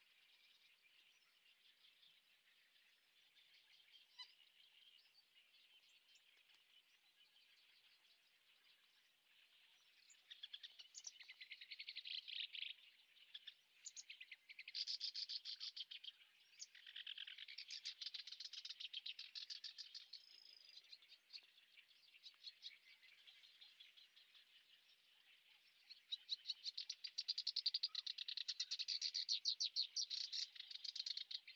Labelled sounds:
Black-browed Reed Warbler (Acrocephalus bistrigiceps)
- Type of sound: song